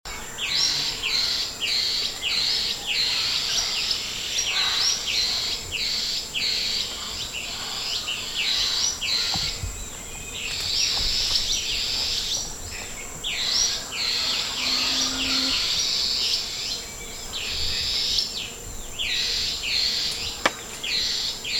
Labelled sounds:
Common Scale-backed Antbird (Willisornis poecilinotus)
- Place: PNN Chiribiquete, cunaré- Amú, Colombia
- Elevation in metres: 350
- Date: 2001-01-02